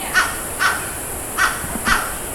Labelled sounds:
Bougainville Crow (Corvus meeki)
- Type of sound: call
- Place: Near Torokina, Autonomous Region of Bougainville, Papua New Guinea
- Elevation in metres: 20
- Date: 2014-02-26 15:30